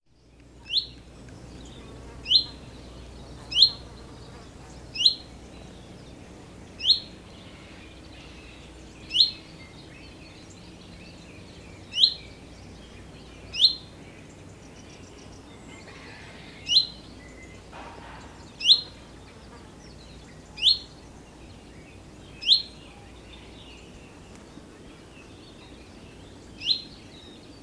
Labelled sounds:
Common Chaffinch (Fringilla coelebs)
- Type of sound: call
- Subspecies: spodiogenys
- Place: Tinja, Gouvernorat de Bizerte, Tunisia
- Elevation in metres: 50
- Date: 2016-02-03 11:20
- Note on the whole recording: 2 types of calls